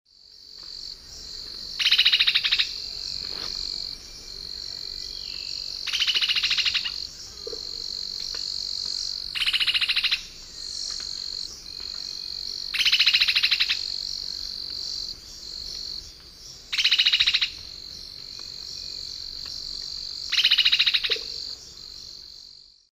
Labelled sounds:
Sooty Antbird (Percnostola fortis)
- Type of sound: alarm call
- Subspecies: fortis
- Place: Sucumbíos: 'La Selva Jungle Lodge', n bank Río Napo, Ecuador
- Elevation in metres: 220